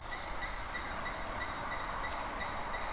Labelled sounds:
Neotropical Palm Swift (Tachornis squamata)
- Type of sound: call
- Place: Rio Uracoa Moriche palm grove, Monagas, Venezuela
- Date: 2003-08-04 16:00
- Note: ID certainty 100%. (Archiv. tape 176 side A track 1 seq. A)